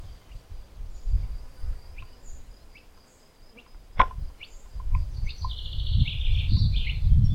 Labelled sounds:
Spotted Crake (Porzana porzana)
- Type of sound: song
- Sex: male
- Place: Gmina Leszno. Kampinos National Park, Poland
- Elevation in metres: 80
- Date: 2018-05-02 07:00